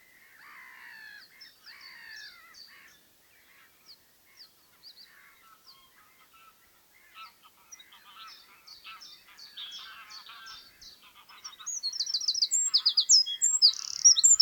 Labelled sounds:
Eurasian Wren (Troglodytes troglodytes)
- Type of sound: song